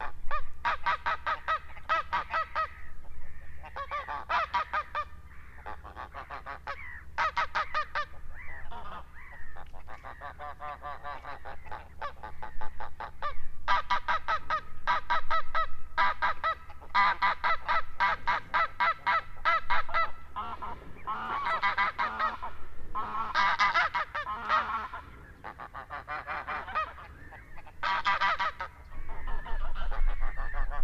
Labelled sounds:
Greylag Goose (Anser anser)